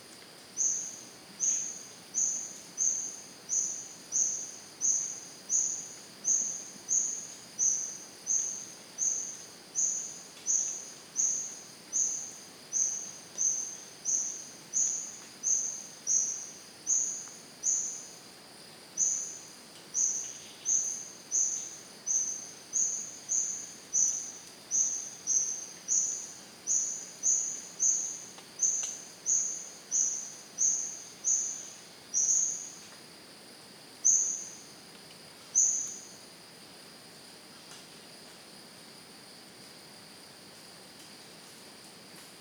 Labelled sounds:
Rufous Fantail (Rhipidura rufifrons)